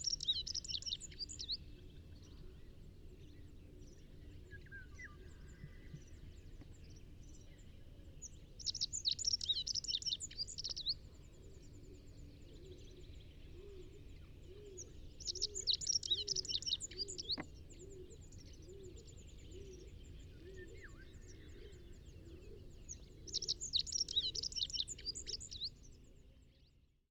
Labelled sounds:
Rock Bunting (Emberiza cia)
- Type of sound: song